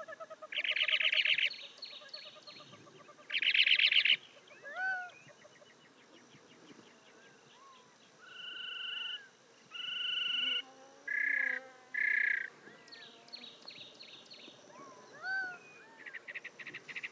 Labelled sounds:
Lesser Nighthawk (Chordeiles acutipennis)